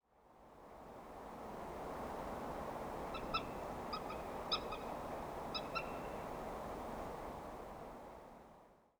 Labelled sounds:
Common Moorhen (Gallinula chloropus)
- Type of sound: nocturnal flight call
- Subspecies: chloropus
- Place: Tianlin Community, Shanghai, China
- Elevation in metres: 10
- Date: 2024-03-27 02:05